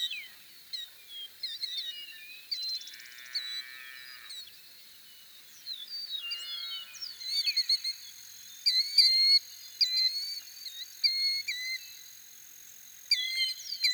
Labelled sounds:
Killdeer (Charadrius vociferus)